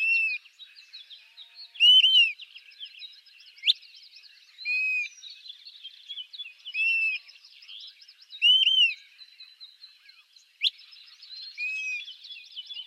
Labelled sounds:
Dusky-capped Flycatcher (Myiarchus tuberculifer)
- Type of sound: dawn song